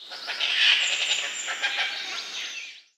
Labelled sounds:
Oriental Dollarbird (Eurystomus orientalis)
- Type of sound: call
- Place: Royal National Park, New South Wales, Australia
- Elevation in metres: 100
- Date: 2012-10-18 10:00